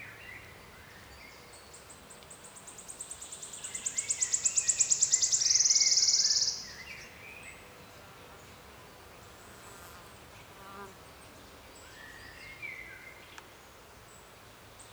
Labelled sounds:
Wood Warbler (Phylloscopus sibilatrix)
- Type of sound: song